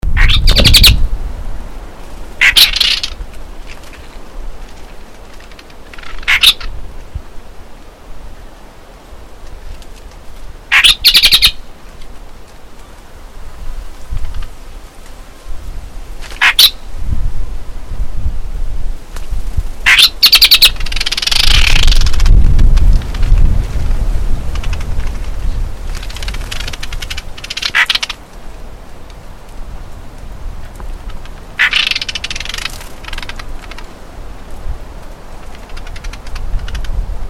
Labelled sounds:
Bokikokiko (Acrocephalus aequinoctialis)
- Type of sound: song
- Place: Christmas Island, near Manulu Lagoon, Kiribati
- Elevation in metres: 0
- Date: 2012-06-14 09:00
- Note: Adult male singing from Tournefortia tree about 2 meters off ground. Recording not modified in any way